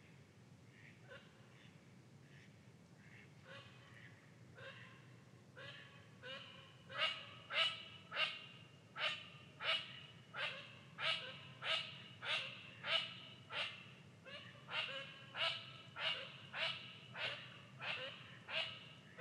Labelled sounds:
Eurasian Teal (Anas crecca)